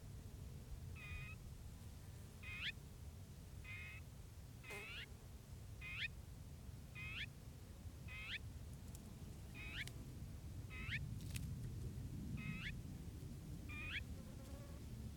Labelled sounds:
Common Whitethroat (Curruca communis)
- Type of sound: alarm call, call
- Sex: male
- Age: adult
- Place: Arrondissement de Castellane (near Demandolx), Alpes-de-Haute-Provence, Provence-Alpes-Côte d'Azur, France
- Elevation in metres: 1700
- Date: 2022-05-13 12:03